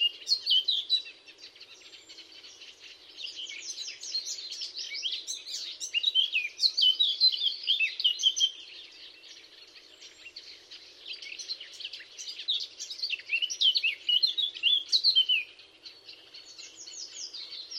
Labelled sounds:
Eurasian Blackcap (Sylvia atricapilla)
- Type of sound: song